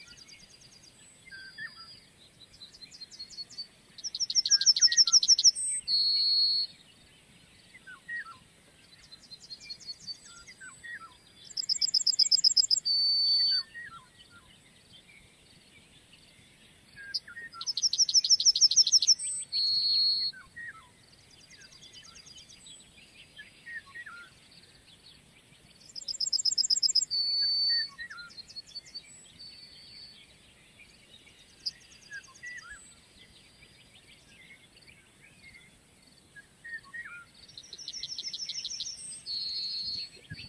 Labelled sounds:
Yellowhammer (Emberiza citrinella)
- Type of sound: song